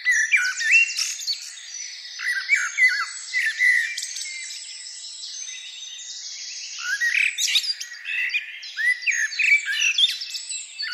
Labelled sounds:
Common Blackbird (Turdus merula)
- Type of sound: song